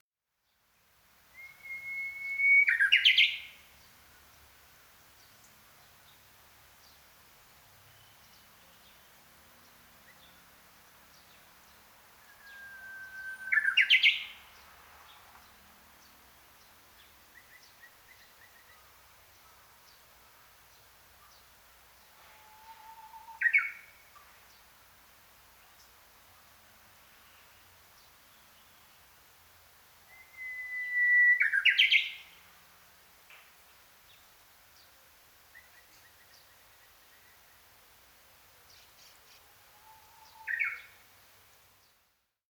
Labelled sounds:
Japanese Bush Warbler (Horornis diphone)
- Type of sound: song
- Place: Ōiso-machi, Naka-gun, Kanagawa-ken, Japan
- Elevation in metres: 10
- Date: 2018-06-09 07:11
- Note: This song of Japanese Bush Warbler like "hi -, ho to chi to" is slightly unique. But more unique sound I heard is after the second song and the fourth song like "popo, pop, pop". I have never heard this call. The Warbler come and sang near the top of the tree in the garden soon after hearing his song by playback